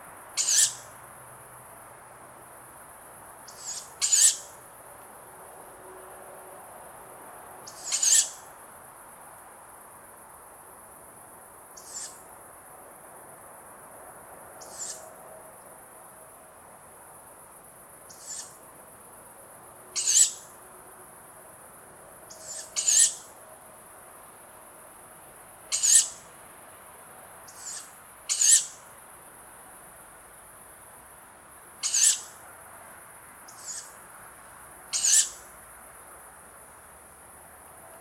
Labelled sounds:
Tawny Owl (Strix aluco)
- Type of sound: begging call